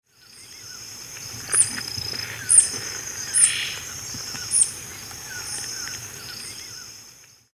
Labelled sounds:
Emerald Tanager (Tangara florida)
- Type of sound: call
- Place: Esmeraldas: 2.7 km SSE Alto Tambo, Ecuador
- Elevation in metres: 770
- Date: 1997-02-21 07:50